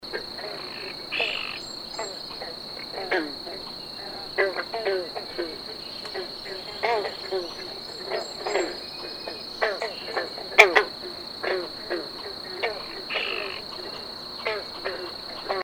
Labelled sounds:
Virginia Rail (Rallus limicola)
- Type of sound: two part churr
- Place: Huntingdon Valley, PA, United States
- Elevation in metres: 50
- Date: 2017-07-16 06:30
- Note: same bird as XC380285